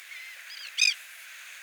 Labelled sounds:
Royal Tern (Thalasseus maximus)
- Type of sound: call, flight call
- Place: Topolobampo, Ahome, Sinaloa, Mexico
- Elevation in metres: 40
- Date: 2020-03-11 08:00
- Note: microfono parabólico MA1Len 13 en Tascam DR-40x